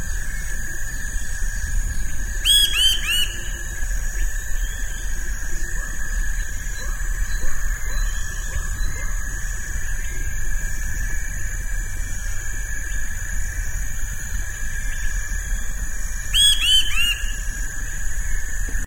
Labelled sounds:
Crimson-winged Woodpecker (Picus puniceus)
- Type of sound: call